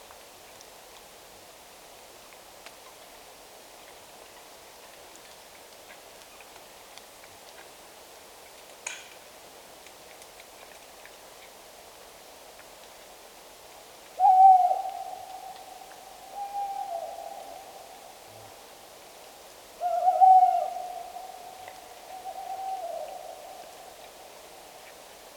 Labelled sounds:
Tawny Owl (Strix aluco)
- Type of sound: song